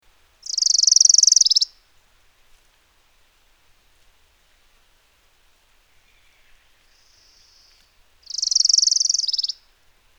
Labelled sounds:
Orange-crowned Warbler (Leiothlypis celata)
- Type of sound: song
- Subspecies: lutescens
- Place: English Camp, San Juan Island National Historical Park, San Juan Co., Washington, United States
- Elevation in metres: 5
- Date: 2011-04-22 15:00